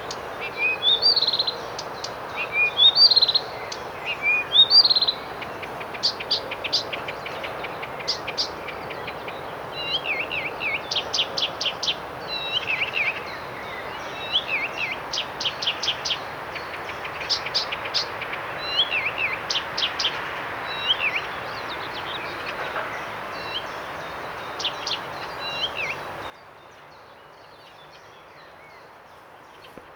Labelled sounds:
Blyth's Reed Warbler (Acrocephalus dumetorum)
- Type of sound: song